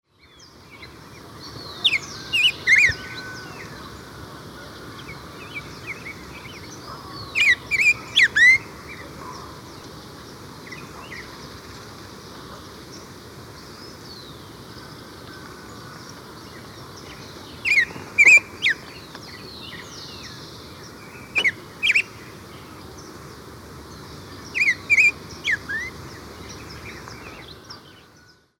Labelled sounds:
Black-backed Grosbeak (Pheucticus aureoventris)
- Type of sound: song
- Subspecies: crissalis
- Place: Chimborazo: Nabuzo, Ecuador
- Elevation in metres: 2465
- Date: 1993-02-08 16:52